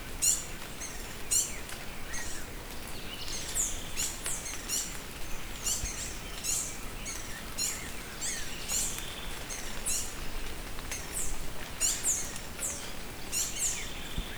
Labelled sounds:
Green-headed Tanager (Tangara seledon)
- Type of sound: call
- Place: Itatiaia National Park, hotel Donati, Brazil
- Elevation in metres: 950
- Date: 2017-09-30 08:30